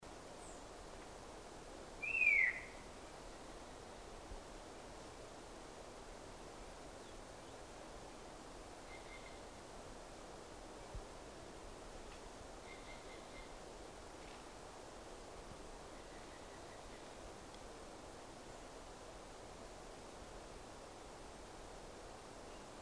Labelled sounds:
Ocellated Tapaculo (Acropternis orthonyx)
- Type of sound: call
- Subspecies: orthonyx
- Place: Finca La Carbonera (canon del rio Toche), Tolima, Colombia
- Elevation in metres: 2900
- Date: 1998-11-07